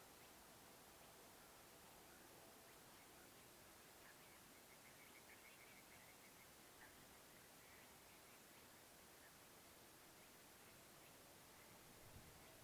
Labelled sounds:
Spotted Crake (Porzana porzana)
- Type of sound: song